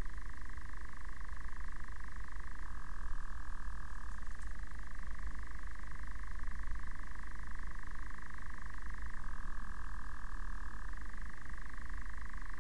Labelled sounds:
European Nightjar (Caprimulgus europaeus)
- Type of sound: song